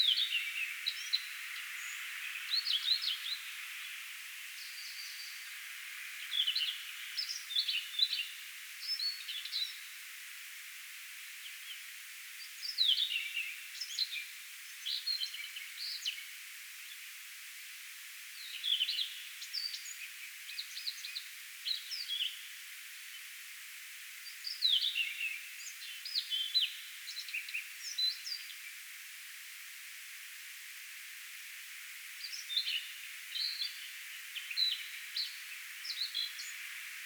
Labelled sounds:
Siberian Rubythroat (Calliope calliope)
- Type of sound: song